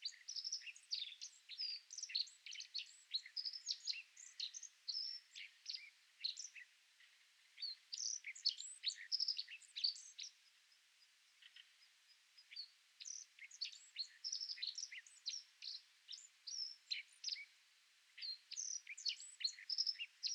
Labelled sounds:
Black-faced Bunting (Emberiza spodocephala)
- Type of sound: song